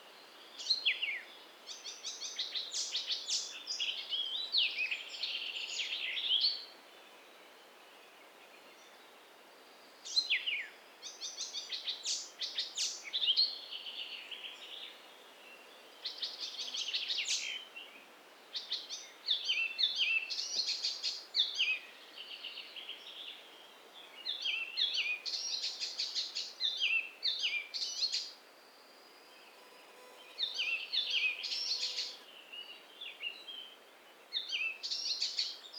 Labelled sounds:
Icterine Warbler (Hippolais icterina)
- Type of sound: song
- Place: Kampinoski NP, Powiat warszawski zachodni, mazowieckie, Poland
- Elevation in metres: 100
- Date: 2020-06-14 5:15